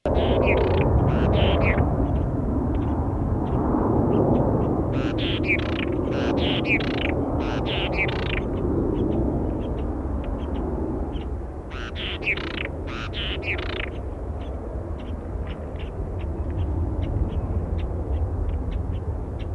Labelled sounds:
Apolinar's Wren (Cistothorus apolinari)
- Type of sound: song
- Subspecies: apolinari
- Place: Humedal de Tibanica, Bosa, Bogotá D.C., Colombia
- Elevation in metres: 2546
- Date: 2000-06-01